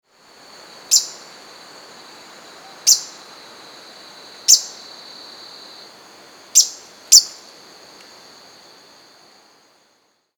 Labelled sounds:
Dusky Leaftosser (Sclerurus obscurior)
- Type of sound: call
- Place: Mont Itoupé, French Guiana
- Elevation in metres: 850
- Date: 2010-10-03